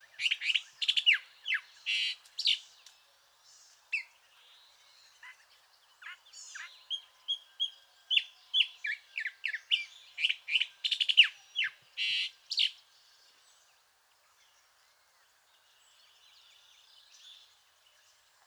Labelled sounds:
Ocellated Thrasher (Toxostoma ocellatum)
- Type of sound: song
- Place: San Pablo Etla, San Pablo Etla, Oaxaca, Mexico
- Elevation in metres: 1700
- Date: 2021-10-20 10:00